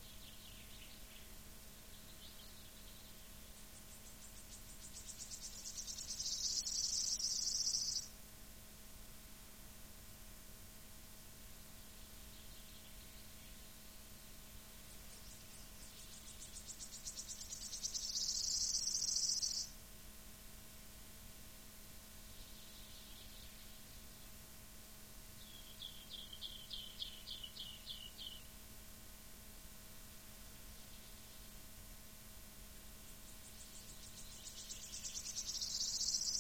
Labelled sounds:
Wood Warbler (Phylloscopus sibilatrix)
- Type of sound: song